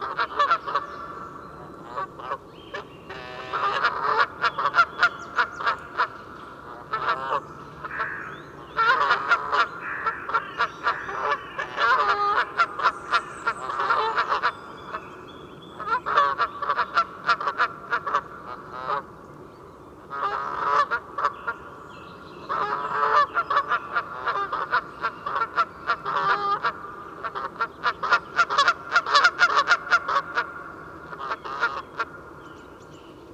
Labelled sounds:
Canada Goose (Branta canadensis)
- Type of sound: call